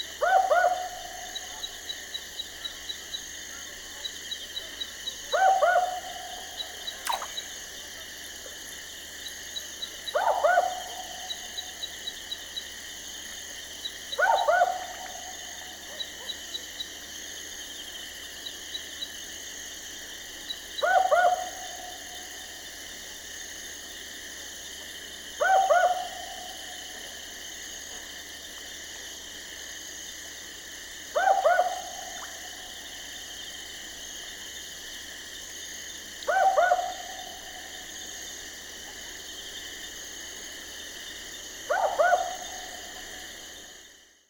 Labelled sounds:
Barking Owl (Ninox connivens)
- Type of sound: song